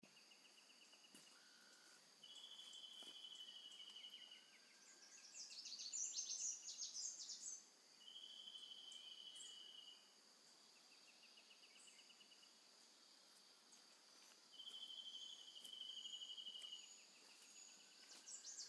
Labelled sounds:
Trilling Gnatwren (Ramphocaenus melanurus)
- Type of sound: song
- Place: Bonanza - Brisas de la Biosfera, Olancho, Honduras
- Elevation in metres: 800
- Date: 2015-07-03 10:00